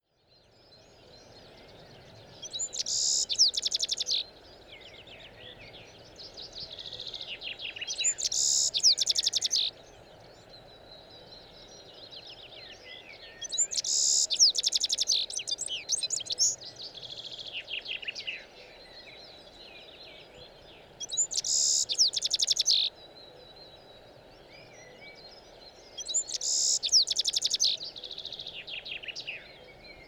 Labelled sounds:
Citril Finch (Carduelis citrinella)
- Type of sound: song
- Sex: male
- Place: Hoher Ifen, Kleinwalsertal, Vorarlberg, Austria
- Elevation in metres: 1600
- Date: 2014-06-13 05:14
- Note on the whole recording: Last two song strophes given in flight